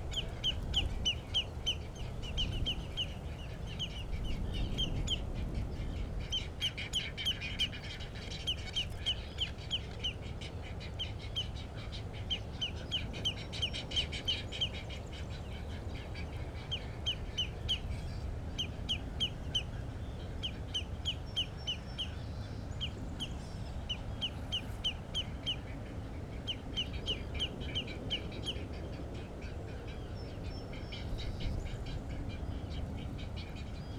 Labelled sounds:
Lesser Yellowlegs (Tringa flavipes)
- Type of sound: alarm call